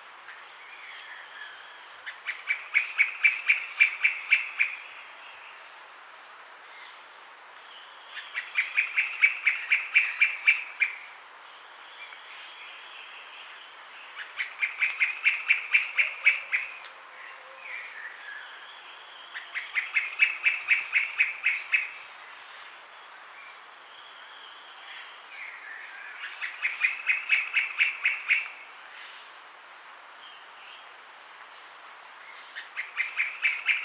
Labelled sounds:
White-collared Foliage-gleaner (Anabazenops fuscus)
- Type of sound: song